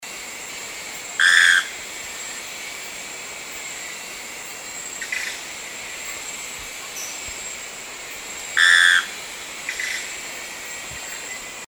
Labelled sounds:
Southern Bentbill (Oncostoma olivaceum)
- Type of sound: song
- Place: RNA El Paujil, Colombia
- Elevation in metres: 200
- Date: 2014-03-02